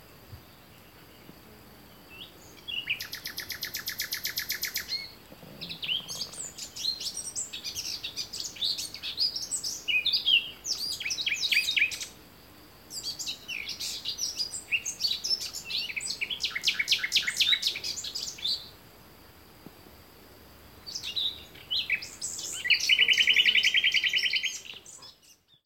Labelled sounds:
Common Nightingale (Luscinia megarhynchos)
- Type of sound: song
- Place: Saint-Arailles, Gers, Occitanie, France
- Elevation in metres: 170
- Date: 2020-05-18 11:00
- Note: A nightingale... Another bird joins in. Phoenicurus ochruros?